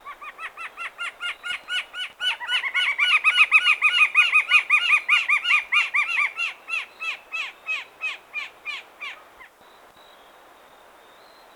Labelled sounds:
Koepcke's Screech Owl (Megascops koepckeae)
- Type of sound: song
- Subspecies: hockingi
- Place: Concepción, Junín, Peru
- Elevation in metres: 2400
- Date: 2018-03-08 21:00